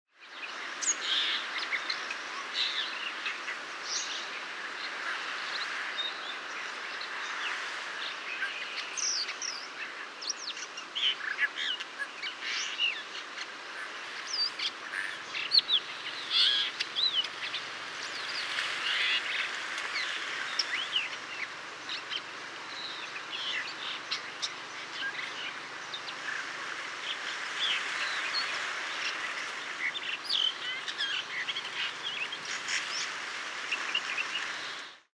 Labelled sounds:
Brahminy Starling (Sturnia pagodarum)
- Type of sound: song
- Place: Bokkapuram area, The Nilgiris County, Tamil Nadu, India
- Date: 2017-04-17 16:00
- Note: Very windy conditions